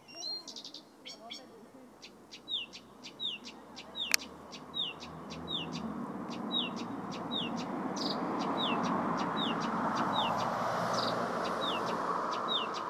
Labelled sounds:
Blyth's Reed Warbler (Acrocephalus dumetorum)
- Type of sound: song